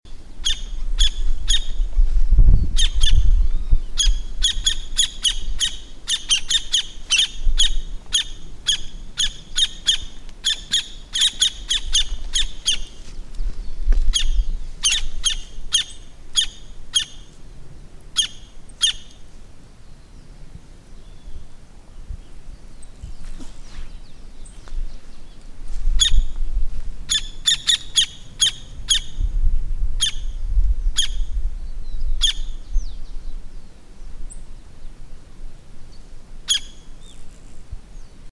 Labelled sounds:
Campo Flicker (Colaptes campestris)
- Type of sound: call
- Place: Bom Jardim da Serra, Santa Catarina, Brazil
- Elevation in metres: 1400
- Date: 2009-11-23